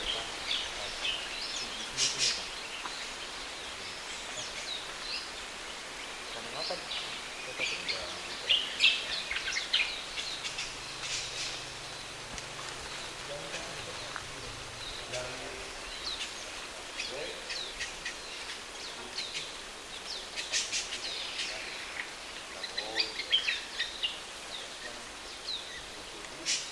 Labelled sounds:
Indonesian Honeyeater (Lichmera limbata)
- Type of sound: call
- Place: Pantar Island, near Bagang, Indonesia
- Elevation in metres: 80
- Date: 2014-10-09 09:00